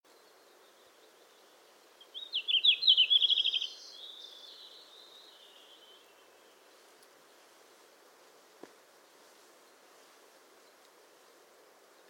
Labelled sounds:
Red-flanked Bluetail (Tarsiger cyanurus)
- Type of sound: song
- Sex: male
- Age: adult
- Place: Flatanger kommune, Trøndelag, Norway
- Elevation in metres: 200
- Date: 2020-06-18 14:30